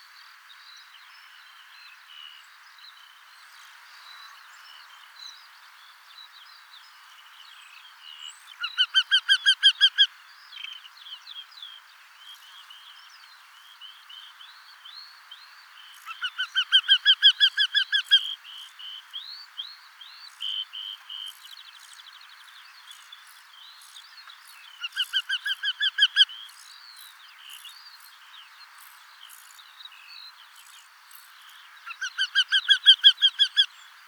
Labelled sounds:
Eurasian Wryneck (Jynx torquilla)
- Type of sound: song